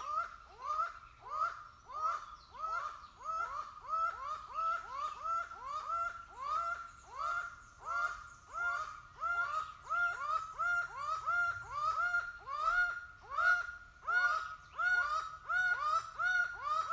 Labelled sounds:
Laughing Falcon (Herpetotheres cachinnans)
- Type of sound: duet